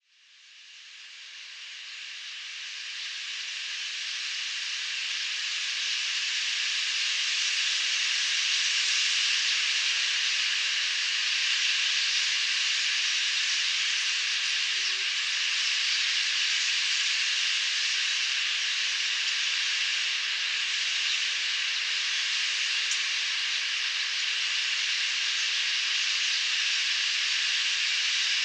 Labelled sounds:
Common Starling (Sturnus vulgaris)
- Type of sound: call
- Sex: female, male
- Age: adult, juvenile
- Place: Great Britain (near Newport), Newport, Wales, United Kingdom
- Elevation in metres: 10
- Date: 2021-11-23 16:15
- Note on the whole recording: Thousands of Starlings going to roost in reed bed approx 300m away following spectacular murmurations, recorded with Wildtronics stereo amplified parabolic. HPF applied to remove traffic noise